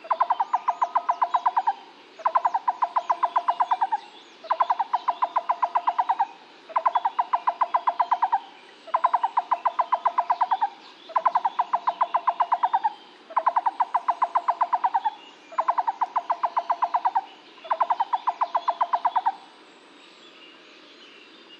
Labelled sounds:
Chinese Barbet (Psilopogon faber)
- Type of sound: song